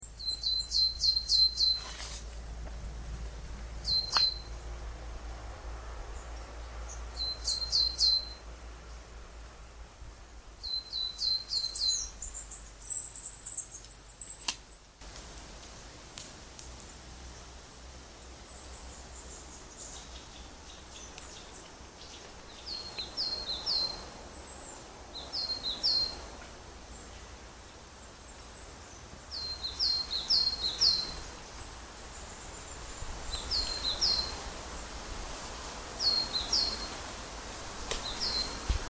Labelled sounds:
Coal Tit (Periparus ater)
- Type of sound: call, song
- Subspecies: ater
- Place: Pungamjae, Geumgok-dong, Gwangju, South Korea
- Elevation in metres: 280
- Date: 2014-10-09 11:30